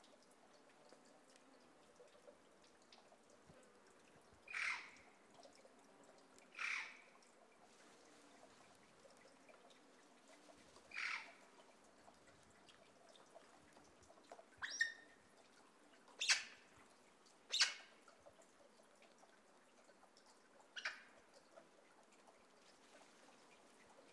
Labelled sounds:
Black-throated Magpie-Jay (Calocitta colliei)
- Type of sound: call